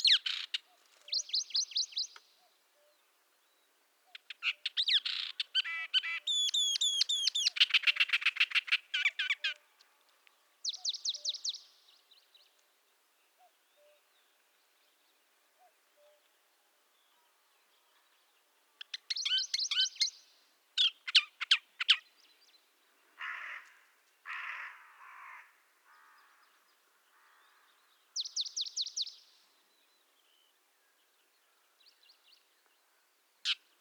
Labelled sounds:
Thick-billed Warbler (Arundinax aedon)
- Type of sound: song